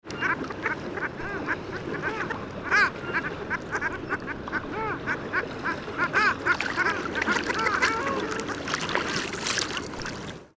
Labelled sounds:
Long-tailed Duck (Clangula hyemalis)
- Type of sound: signal to diving
- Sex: female, male
- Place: Zatoka Gdańska, Poland
- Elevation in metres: 0
- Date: 2020-01-26 12:00
- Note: about 10 males and one female synchronizing call/signal to diving with deciding of female in : 0:07 fishing harbor noise